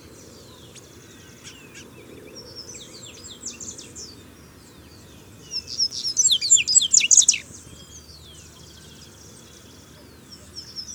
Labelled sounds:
Yellow-bellied Seedeater (Sporophila nigricollis)
- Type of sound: song